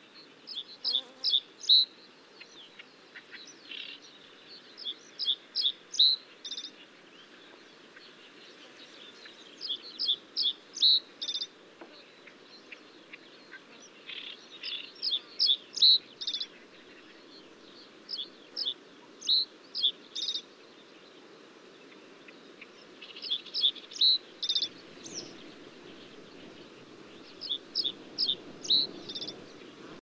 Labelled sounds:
Common Reed Bunting (Emberiza schoeniclus)
- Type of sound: song